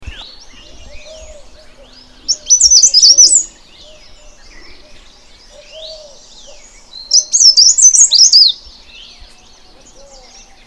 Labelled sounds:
Grey-hooded Warbler (Phylloscopus xanthoschistos)
- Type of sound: song
- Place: Sattal, India
- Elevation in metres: 1370
- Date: 2016-04-13 08:00